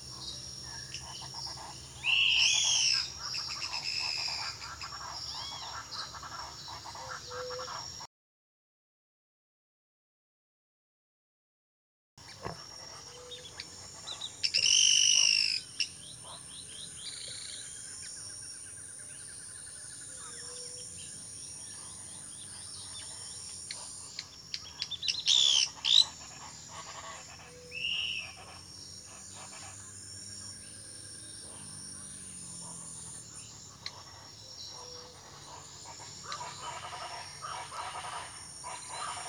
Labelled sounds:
Pale-eyed Pygmy Tyrant (Atalotriccus pilaris)
- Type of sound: song